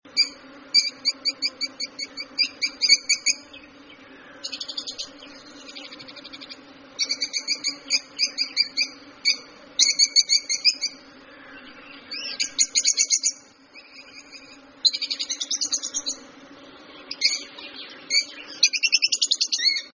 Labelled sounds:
Rosy-faced Lovebird (Agapornis roseicollis)
- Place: ERONGO, Namibia
- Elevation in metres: 700
- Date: 2005-03-01 10:00